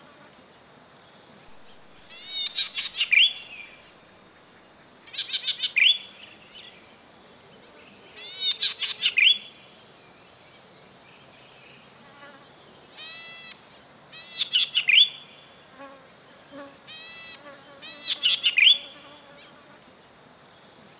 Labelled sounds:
Golden-headed Cisticola (Cisticola exilis)
- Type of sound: song
- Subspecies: equicaudatus
- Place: Huay Tueng Tao, Chiang Mai, Thailand
- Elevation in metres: 360
- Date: 2016-07-15 08:21